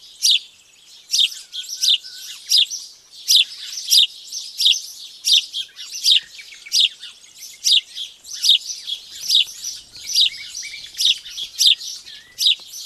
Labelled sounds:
House Sparrow (Passer domesticus)